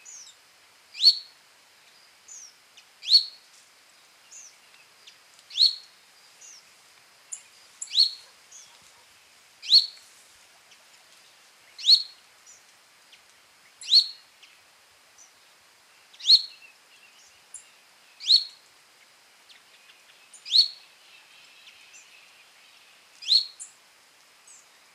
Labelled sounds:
Yellow-olive Flatbill (Tolmomyias sulphurescens)
- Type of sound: call